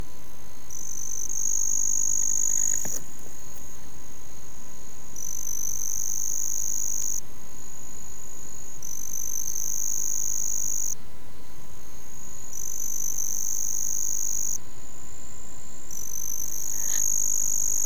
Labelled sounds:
Pteronemobius heydenii
- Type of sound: calling song
- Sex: male
- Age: adult
- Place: San Pietro in Casale, Città Metropolitana di Bologna, Emilia-Romagna, Italy
- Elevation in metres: 10
- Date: 2013-08-16 23:00